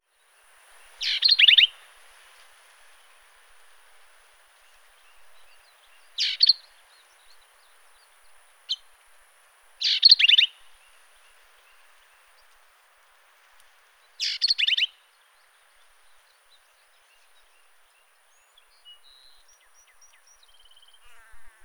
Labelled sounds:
Black-capped Vireo (Vireo atricapilla)
- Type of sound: call, song
- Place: United States Lost Maples SNA, Bandera County, Texas, United States
- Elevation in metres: 562
- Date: 2008-05-31 19:43